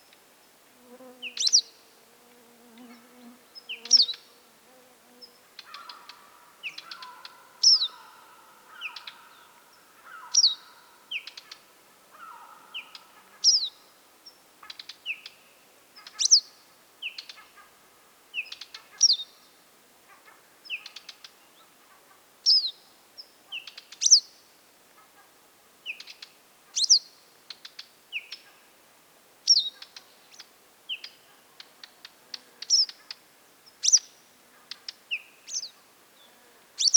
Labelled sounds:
Western Yellow Wagtail (Motacilla flava)
- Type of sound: alarm call